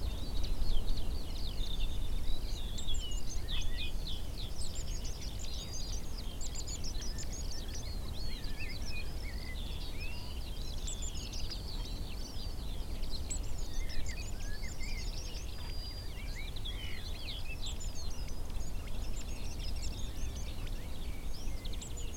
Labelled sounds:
Long-tailed Tit (Aegithalos caudatus)